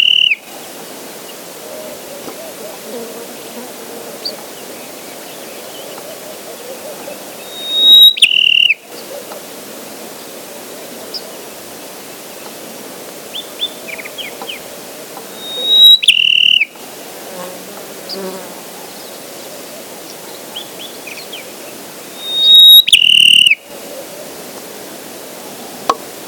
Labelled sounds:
African Rock Pipit (Anthus crenatus)
- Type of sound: song